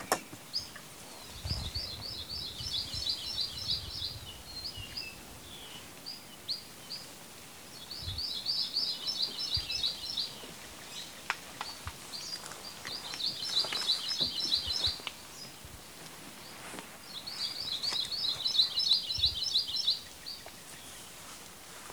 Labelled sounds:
Anianiau (Magumma parva)